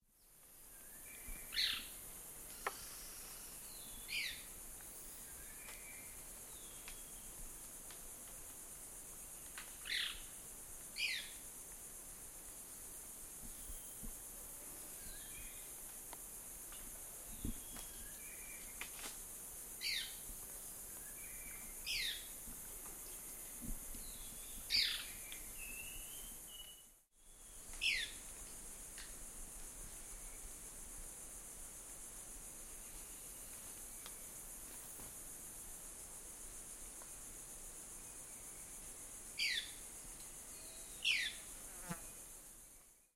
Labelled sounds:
White-collared Manakin (Manacus candei)
- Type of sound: call
- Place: Los Guacamayas - trail to Peru Waka ruinas, Guatemala
- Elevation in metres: 100
- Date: 2018-07-28 10:30
- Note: Several females or juveniles in small group by trail; seen well. Feeding in low Cecropia. Two cuts of same birds, taken several minutes apart